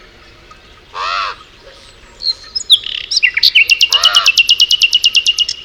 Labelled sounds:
Northern Raven (Corvus corax)
- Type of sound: call
- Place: Lesvos, Northern Aegean, Egeo, Anaxos, Greece
- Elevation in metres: 10
- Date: 2016-06-02 07:00